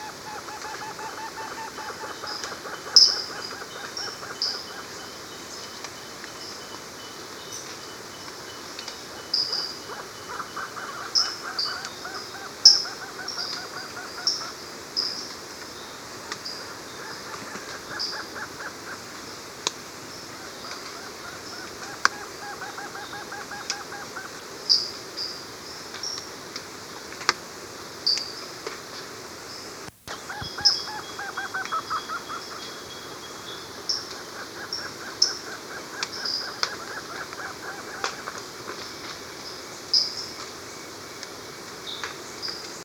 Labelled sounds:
Rufescent Screech Owl (Megascops ingens)